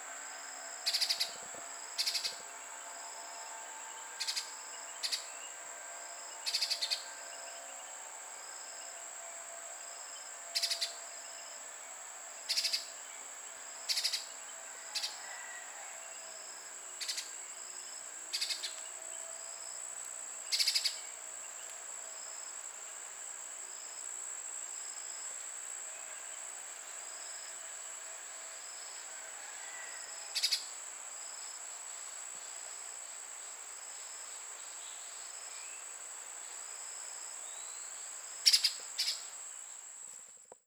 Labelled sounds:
Grey-breasted Spiderhunter (Arachnothera modesta)
- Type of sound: call